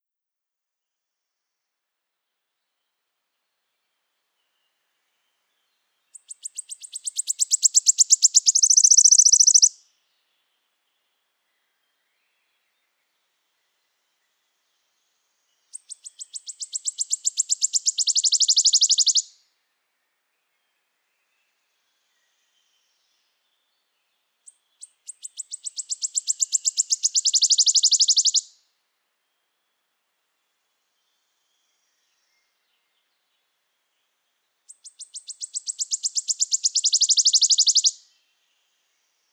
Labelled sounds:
Wood Warbler (Phylloscopus sibilatrix)
- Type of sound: song
- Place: Mustanina, Narva-Jõesuu City, Ida-Viru maakond, Estonia
- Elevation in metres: 40
- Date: 2021-05-25 11:00